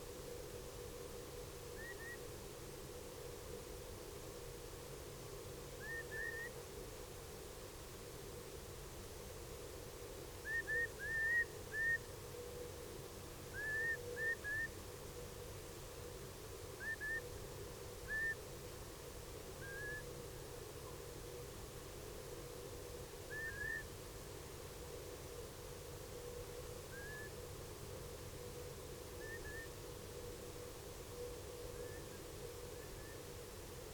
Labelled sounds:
Eurasian Curlew (Numenius arquata)
- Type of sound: nocturnal flight call
- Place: Tjele, Viborg Municipality, Central Denmark Region, Denmark
- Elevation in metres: 10
- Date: 2024-03-26 03:00